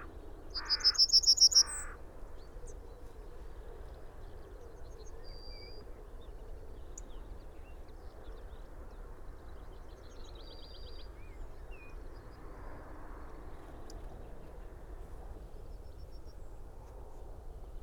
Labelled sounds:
Yellowhammer (Emberiza citrinella)
- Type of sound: song